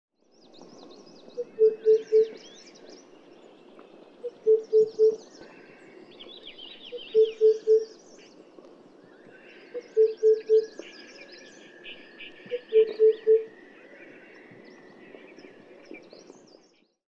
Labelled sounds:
Himalayan Cuckoo (Cuculus saturatus)
- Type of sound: song
- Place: Shilong - Cherrapunjee rd, Meghalaya, India
- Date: 2018-03-28 06:00